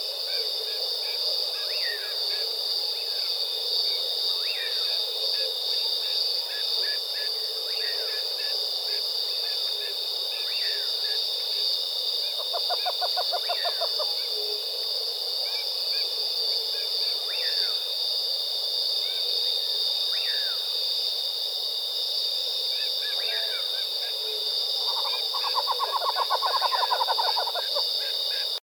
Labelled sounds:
Pacific Screech Owl (Megascops cooperi)
- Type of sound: song